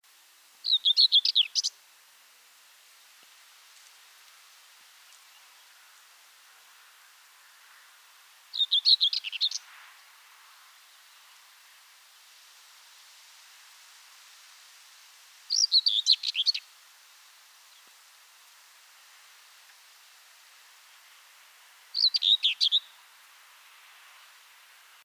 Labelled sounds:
Common Whitethroat (Curruca communis)
- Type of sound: song
- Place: Wahner Heide, Herfeld, Germany
- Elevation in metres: 100
- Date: 2020-05-01 11:36